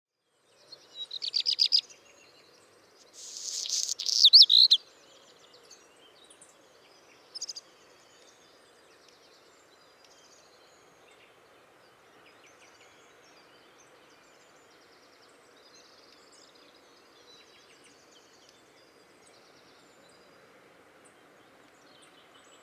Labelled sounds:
Black Redstart (Phoenicurus ochruros)
- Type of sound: song
- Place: Cordes-sur-Ciel), Tarn, Occitanie, France
- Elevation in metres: 180
- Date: 2024-04-13 09:10
- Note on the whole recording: High-pass filtered. mixpre3 + 53cm ms parabolic